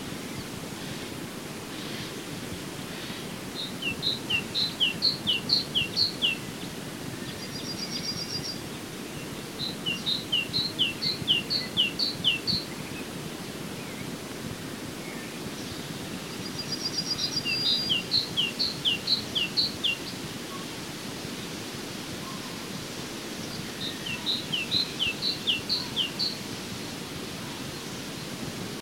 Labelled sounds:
Great Tit (Parus major)
- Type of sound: song